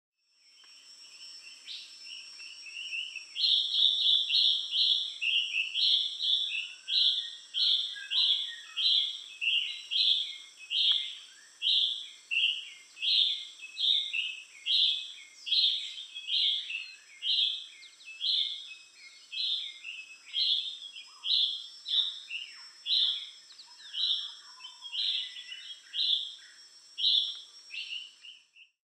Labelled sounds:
Yellow-bellied Bulbul (Alophoixus phaeocephalus)
- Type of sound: call
- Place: Yong trail. Taman Negara, Pahang, Malaysia
- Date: 2014-06-02 10:30